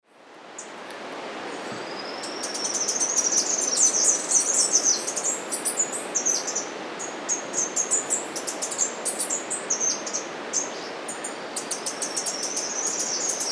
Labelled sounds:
Three-striped Warbler (Basileuterus tristriatus)
- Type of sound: call, song
- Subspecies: tristriatus
- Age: adult
- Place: Parque Nacional Podocarpus, Bombuscaro, Zamora Chinchipe, Ecuador
- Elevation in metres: 1000
- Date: 2015-11-24 07:00